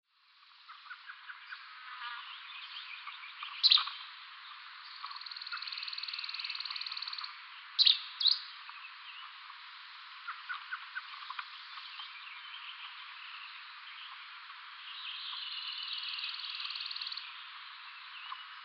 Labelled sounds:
American Grey Flycatcher (Empidonax wrightii)
- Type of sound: song
- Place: McKinney Rd, Oliver, British Columbia, Canada
- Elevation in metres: 800
- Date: 2015-05-24 07:30